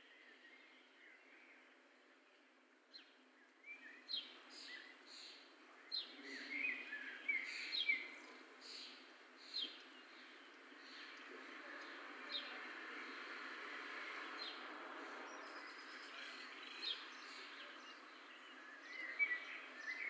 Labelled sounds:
Common Blackbird (Turdus merula)